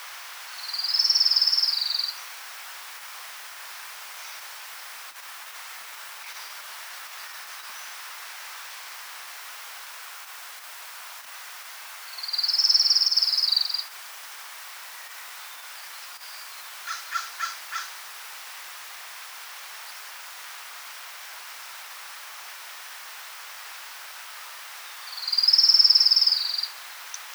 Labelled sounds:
Orange-crowned Warbler (Leiothlypis celata)
- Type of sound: song
- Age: adult
- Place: Cape Meares State Park, Tillamook County, Oregon, United States
- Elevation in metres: 100
- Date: 2018-06-23 14:30
- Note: Warbler singing in dense vegetation near the Cape Meares Lighthouse, on a headland high above the sea. Recorded with Android Kyocera phone. Same individual as XC663806